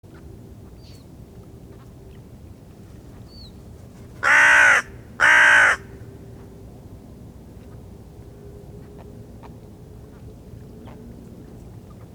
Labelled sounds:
Hooded Crow (Corvus cornix)
- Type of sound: call
- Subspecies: cornix
- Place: Cheboksarskiy Rayon, Chuvashia Republic, Russian Federation
- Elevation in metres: 60
- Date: 2019-09-06 09:00